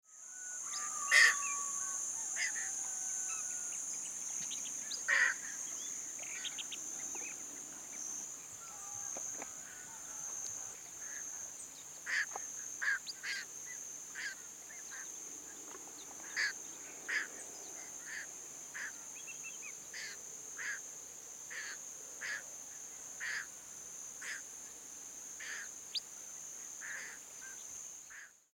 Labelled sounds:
Little Blue Heron (Egretta caerulea)
- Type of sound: call in flight
- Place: Awala-Yalimapo, pointe Isere, French Guiana
- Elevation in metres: 1
- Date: 2008-10-19